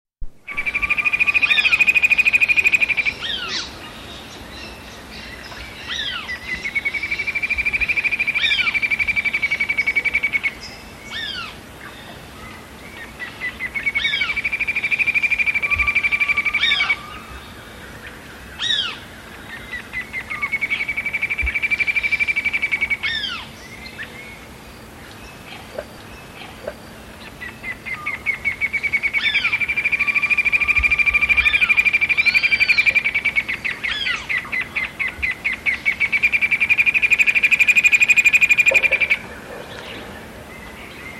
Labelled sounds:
Pale-legged Hornero (Furnarius leucopus)
- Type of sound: song
- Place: Cocha Cashu, Madre de Dios, Peru
- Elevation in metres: 250
- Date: 2003-09-10